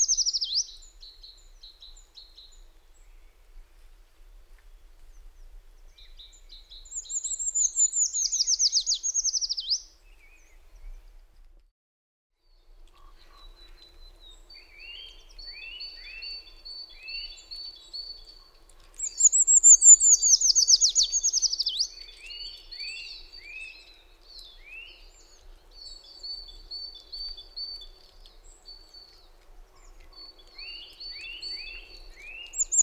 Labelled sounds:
Eurasian Treecreeper (Certhia familiaris)